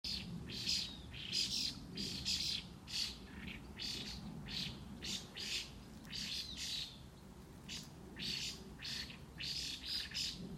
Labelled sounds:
White-browed Laughingthrush (Pterorhinus sannio)
- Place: Shangrao Shi, Jiangxi Sheng, China
- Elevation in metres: 70
- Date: 2021-03-07 10:00